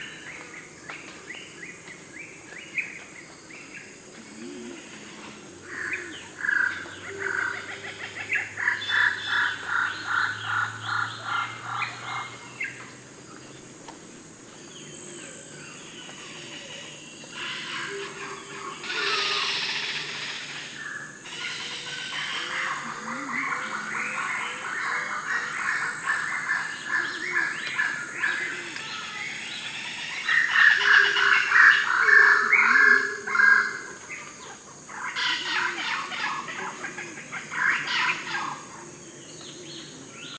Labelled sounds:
Rufous-bellied Kookaburra (Dacelo gaudichaud)
- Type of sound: call
- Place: Jalan Korea, near Nimbokrang Village, Papua, New Guinea, Indonesia
- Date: 2009-07-14